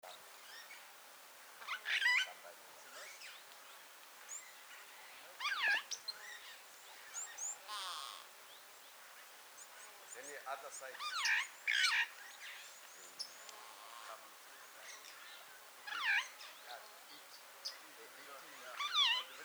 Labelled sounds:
Black-cheeked Lovebird (Agapornis nigrigenis)
- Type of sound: call
- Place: Livingstone, Southern Province, Zambia
- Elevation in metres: 1000
- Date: 2016-09-06 11:00
- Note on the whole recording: The starlings and Go-away-bird are more dominant in this recording. But because there is currently no other recording of the Black-cheeked Lovebird in the Xeno-canto collection, I will submit this one. The lovebirds are heard in either two-note chirps at 37 and 40 seconds or faint repetitive chirps from about 40 to 58 seconds. A flock of 5 to 6 lovebirds flew into a large overhead tree while there was still a small flock of starlings and 2 Go-away-birds. The lovebirds remained for about 10 minutes until some local tribesmen appeared and disturbed the lovebirds